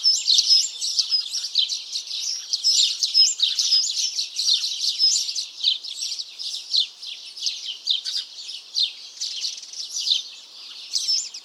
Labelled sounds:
Spanish Sparrow (Passer hispaniolensis)